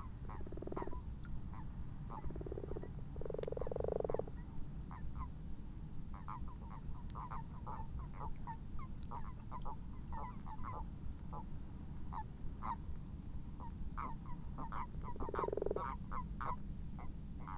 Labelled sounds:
Common Toad (Bufo bufo)
- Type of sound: advertisement call